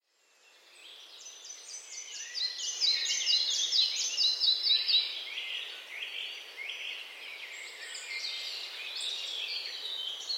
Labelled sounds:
Red-breasted Flycatcher (Ficedula parva)
- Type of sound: call, song
- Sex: male
- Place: Gmina Milicz (near Ruda Milicka), milicki, Województwo dolnośląskie, Poland
- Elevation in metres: 110
- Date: 2017-05-30 10:30